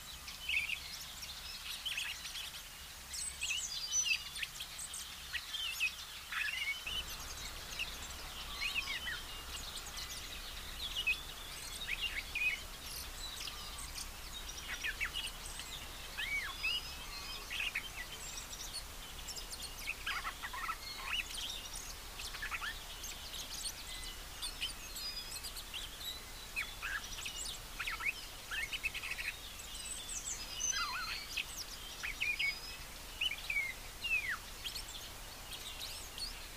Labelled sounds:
Song Thrush (Turdus philomelos)
- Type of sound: subsong